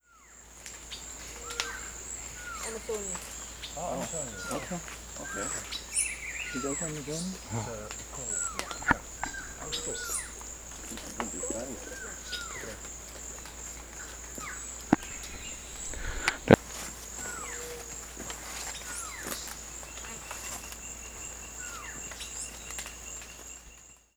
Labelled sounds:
Amazonian Antshrike (Thamnophilus amazonicus)
- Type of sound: call
- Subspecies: divaricatus
- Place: Kabalebo, Kabalebo, Sipaliwini, Suriname
- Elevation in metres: 100
- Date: 2023-02-23 09:00